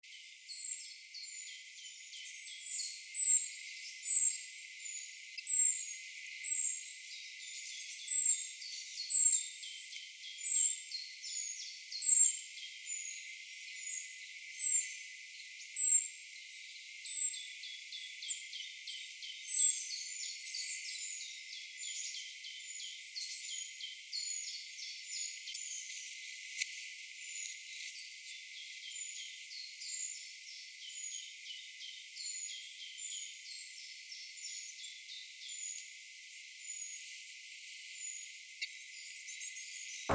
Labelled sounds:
Eurasian Treecreeper (Certhia familiaris)
- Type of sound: call
- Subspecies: familiaris
- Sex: female
- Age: juvenile
- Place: Cheboksary, gorod Cheboksary, Республика Чувашская - Чувашия, Russian Federation
- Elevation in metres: 190
- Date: 2014-07-03 11:00